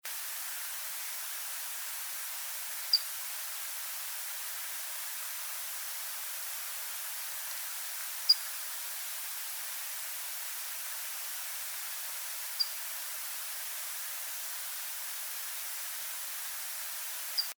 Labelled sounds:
California Towhee (Melozone crissalis)
- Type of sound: call
- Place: San Francisco, San Francisco, California, United States
- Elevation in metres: 20
- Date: 1987-08-14